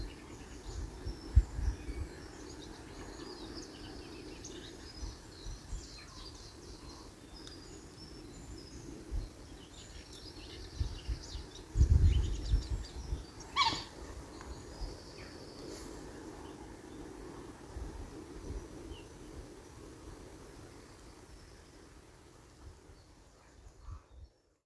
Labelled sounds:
Common Moorhen (Gallinula chloropus)
- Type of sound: call
- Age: adult
- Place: Rocken End (near Niton), SCP, Isle of Wight, England, United Kingdom
- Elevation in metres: 30
- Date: 2021-04-21 07:15
- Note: One at 00:13